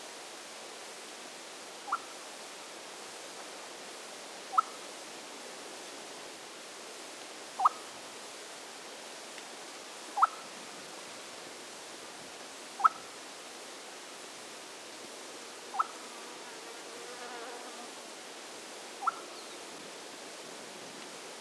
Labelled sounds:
Moustached Turca (Pteroptochos megapodius)